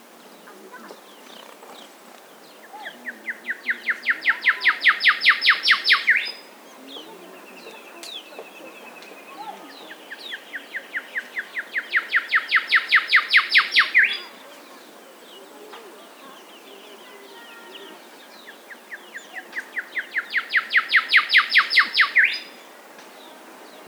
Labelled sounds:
Yellow-throated Whistler (Pachycephala macrorhyncha)
- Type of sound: song